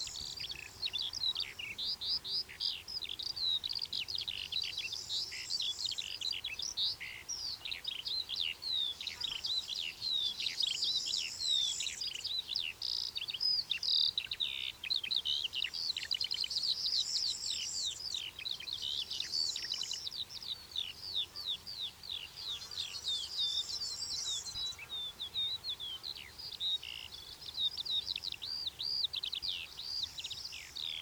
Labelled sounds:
Eurasian Skylark (Alauda arvensis)
- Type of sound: song